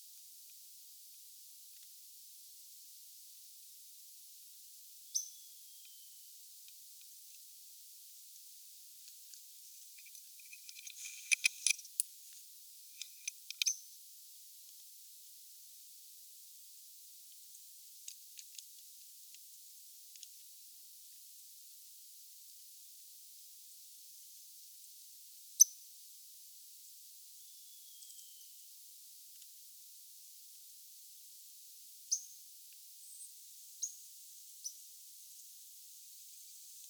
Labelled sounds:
Pyrrhuloxia (Cardinalis sinuatus)
- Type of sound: call
- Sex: female
- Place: Minas Mordor, Sinaloa, Mexico
- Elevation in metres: 50
- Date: 2020-03-14 08:30